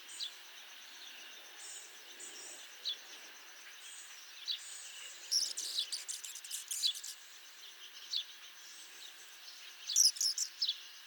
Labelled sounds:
Sparkling-tailed Woodstar (Tilmatura dupontii)
- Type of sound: subsong